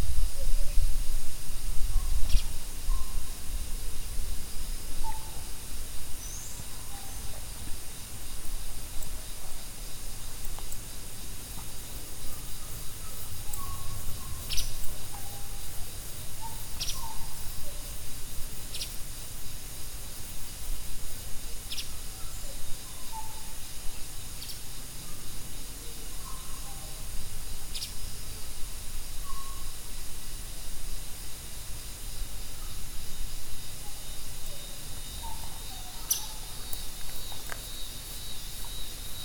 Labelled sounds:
Streaked Spiderhunter (Arachnothera magna)
- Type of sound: call